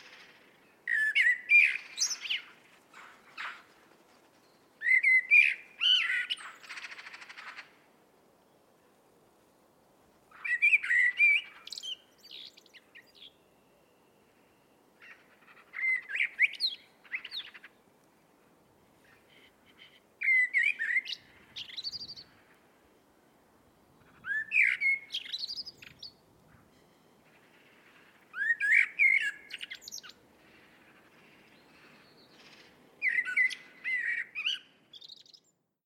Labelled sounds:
Common Blackbird (Turdus merula)
- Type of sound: song